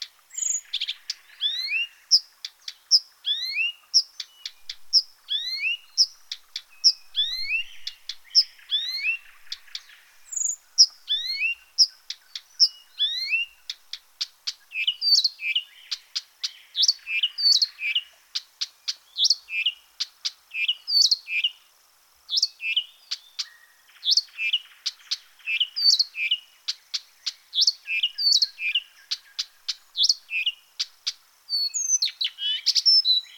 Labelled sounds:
Blyth's Reed Warbler (Acrocephalus dumetorum)